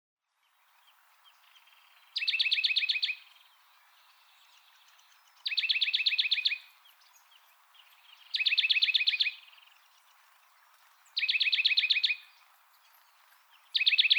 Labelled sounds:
Oak Titmouse (Baeolophus inornatus)
- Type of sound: call, song
- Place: Hollenbeck Canyon Trail, Jamul, San Diego County, California, United States
- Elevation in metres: 240
- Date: 2012-03-21 10:42